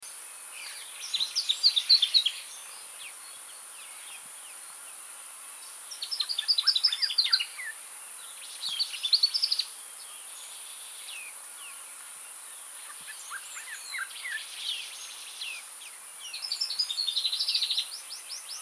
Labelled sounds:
Brown Woodland Warbler (Phylloscopus umbrovirens)
- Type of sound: song
- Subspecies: dorcadichroa
- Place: Arusha National Park, big clearing above Fig Tree, Arusha Region, Tanzania
- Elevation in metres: 2000
- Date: 2017-11-10 07:33